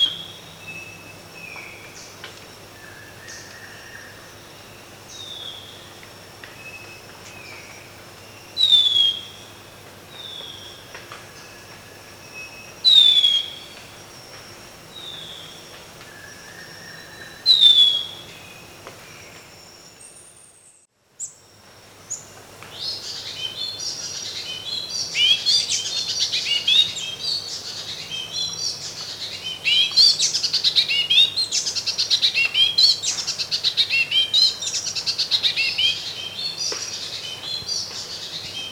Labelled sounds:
Tawny-faced Gnatwren (Microbates cinereiventris)
- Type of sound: call